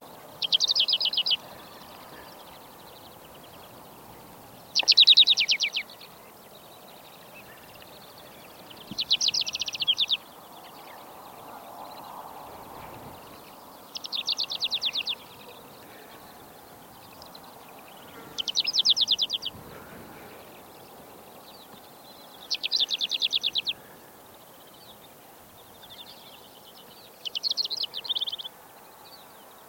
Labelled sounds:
Greater Short-toed Lark (Calandrella brachydactyla)
- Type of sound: song
- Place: Oualidia, Morocco
- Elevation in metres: 0
- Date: 2012-05-02 06:00